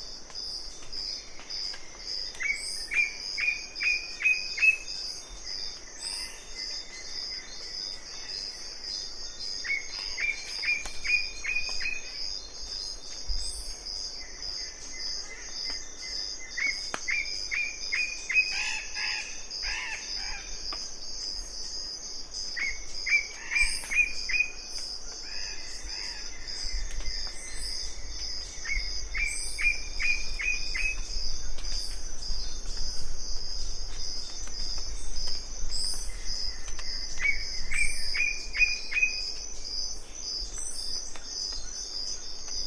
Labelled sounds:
Black Antbird (Cercomacroides serva)
- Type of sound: song